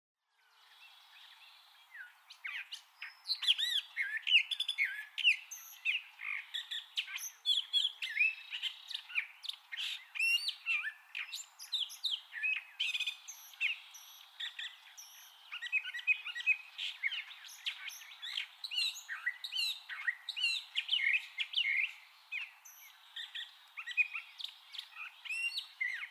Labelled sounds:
Long-billed Thrasher (Toxostoma longirostre)
- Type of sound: call, song
- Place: Bentsen-Rio Grande SP, Texas, United States
- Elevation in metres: 30
- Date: 2012-04-11 07:13